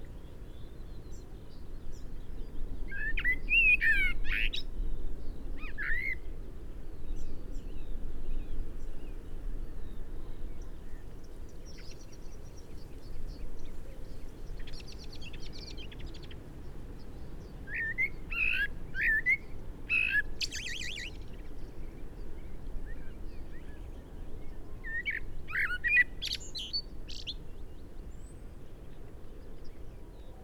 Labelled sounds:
Common Blackbird (Turdus merula)
- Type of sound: song